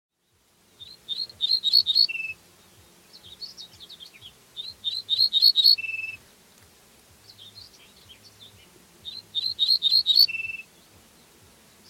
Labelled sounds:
Ortolan Bunting (Emberiza hortulana)
- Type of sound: song
- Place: Gomel Region, Turov, Belarus
- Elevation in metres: 120
- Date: 2012-06-29 10:00